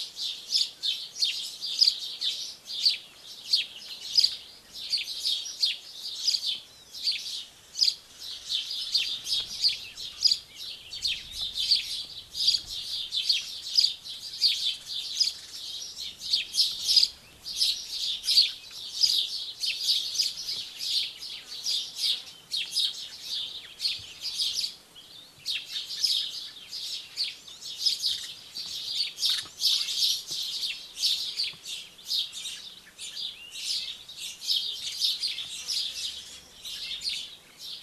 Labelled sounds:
House Sparrow (Passer domesticus)